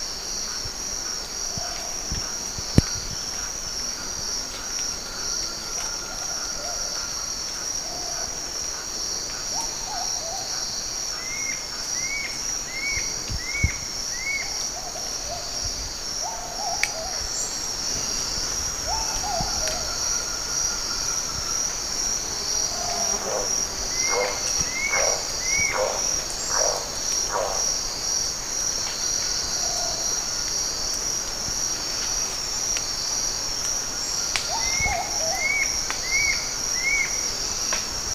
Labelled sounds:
Sclater's Antwren (Myrmotherula sclateri)